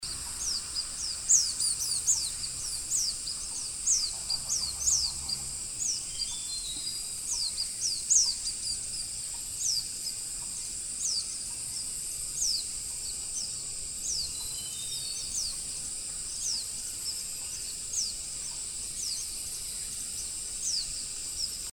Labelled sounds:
Hume's White-eye (Zosterops auriventer)
- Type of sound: call
- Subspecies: tahanensis
- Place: Bukit Fraser, border of Pahang and Selangor, Malaysia
- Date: 2010-06-09 9:05
- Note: Old Road km 3. Flock foraging on berries in small fruiting tree